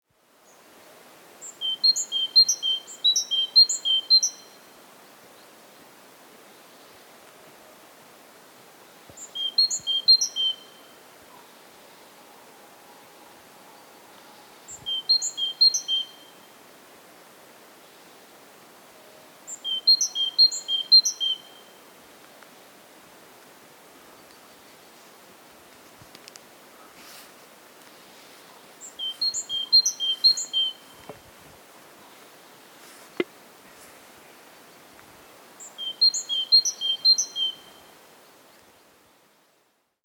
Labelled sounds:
Great Tit (Parus major)
- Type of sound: song
- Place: Ruotila, Kouvola, Kymenlaakso, Finland
- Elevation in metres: 40
- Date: 2016-03-28 06:46